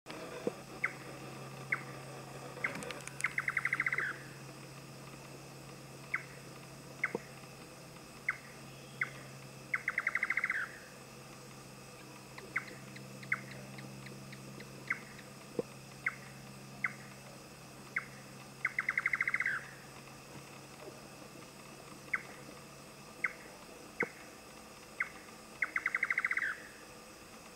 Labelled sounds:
Indian Nightjar (Caprimulgus asiaticus)
- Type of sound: song
- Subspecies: none
- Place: Tambon Ko Chan, Amphoe Ko Chan, Chang Wat Chon Buri, Thailand
- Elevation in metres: 50
- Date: 2018-01-04 03:30